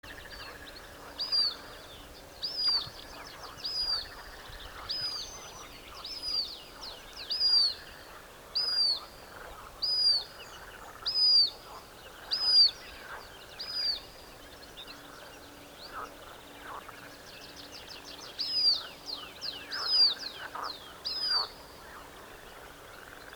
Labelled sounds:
Western Marsh Harrier (Circus aeruginosus)
- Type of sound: call
- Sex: female
- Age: adult
- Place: Novoe Arlanovo, Yalchiksky District, Chuvashia Republic, Russian Federation
- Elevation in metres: 130
- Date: 2023-06-18 05:00